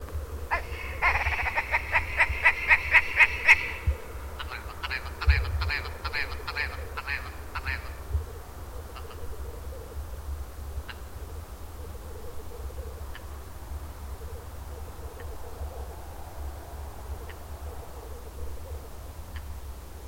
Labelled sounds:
Willow Ptarmigan (Lagopus lagopus)
- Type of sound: Display
- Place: Straumsbukta, Norway
- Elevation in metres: 25
- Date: 2010-04-07 04:30
- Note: Telinga, Behringer C2 stereo-mics